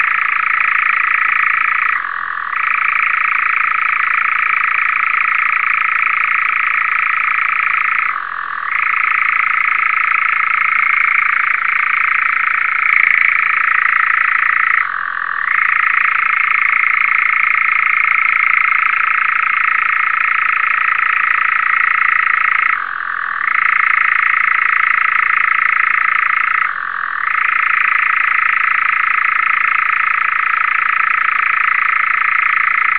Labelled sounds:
European Nightjar (Caprimulgus europaeus)
- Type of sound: song